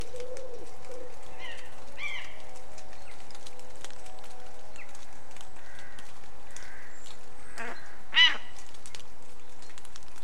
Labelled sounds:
Common Buzzard (Buteo buteo)
- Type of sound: call, odd grunts
- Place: Ireland (near Buttevant), Cork, County Cork, Ireland
- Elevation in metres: 90
- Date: 2021-04-12 10:00